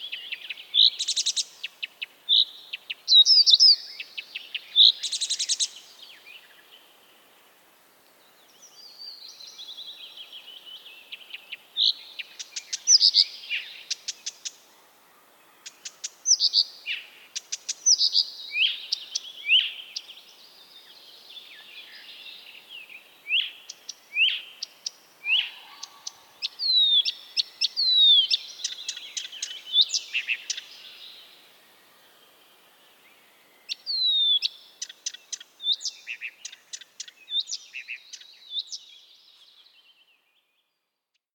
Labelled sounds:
Blyth's Reed Warbler (Acrocephalus dumetorum)
- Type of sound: song